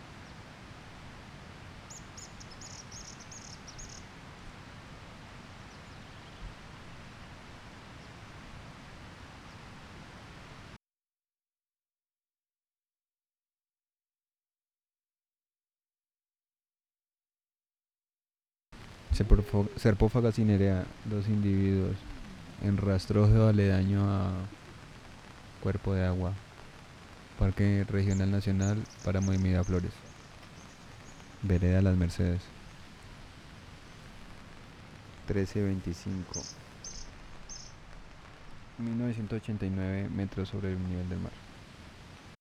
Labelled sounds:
Torrent Tyrannulet (Serpophaga cinerea)
- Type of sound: song